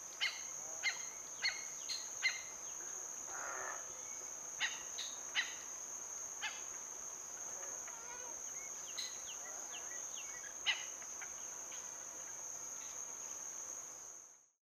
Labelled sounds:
Black-necked Stilt (Himantopus mexicanus)
- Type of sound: call